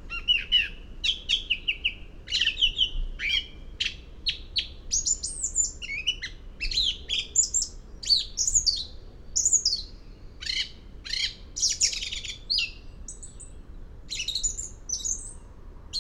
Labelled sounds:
Song Thrush (Turdus philomelos)
- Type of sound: song